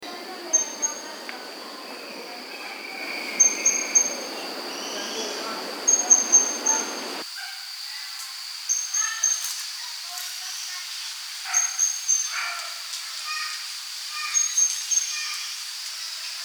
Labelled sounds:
Damar Flycatcher (Ficedula henrici)
- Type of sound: call
- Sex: male
- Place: Wulur, Damar Island, Southwest Maluku, Indonesia
- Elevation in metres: 320
- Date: 2013-10-25 09:13
- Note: Probably the same male as XC156537. These birds were in tall forest in good condition. The second part of this track heavily filtered to reduce interference from talking and dogs